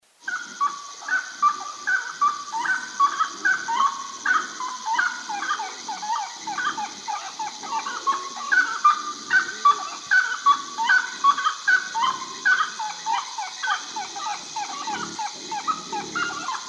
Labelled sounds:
Grey-cowled Wood Rail (Aramides cajaneus)
- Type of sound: duet, song
- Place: Reserva Extrativista Alto Juruá. Caipora, Brazil
- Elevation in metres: 240
- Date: 1999-09-20 04:35
- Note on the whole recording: duet by birds on other side of river at edge of forest